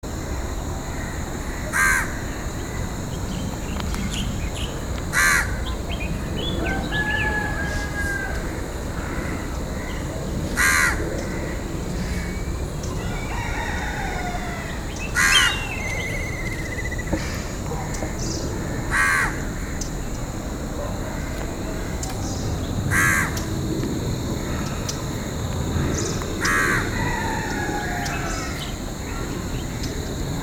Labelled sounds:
House Crow (Corvus splendens)
- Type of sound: call
- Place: Bardez (near Calangute), North Goa, Goa, India
- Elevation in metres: 10
- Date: 2013-12-06 05:30